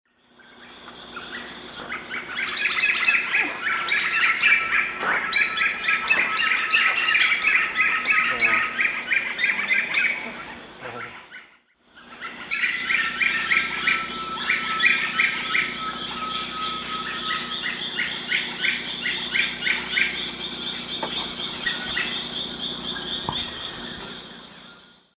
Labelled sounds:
White-fronted Nunbird (Monasa morphoeus)
- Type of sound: song, songs
- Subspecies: peruana
- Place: Sucumbíos: 'La Selva Jungle Lodge', n bank Río Napo, Ecuador
- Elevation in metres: 220